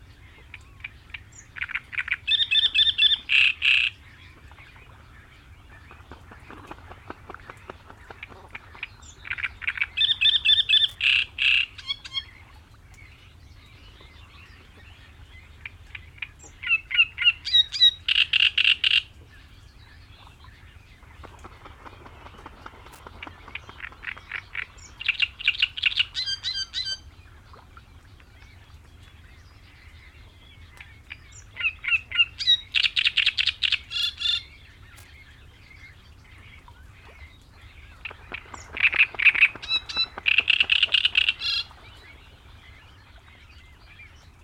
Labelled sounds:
Great Reed Warbler (Acrocephalus arundinaceus)
- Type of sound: song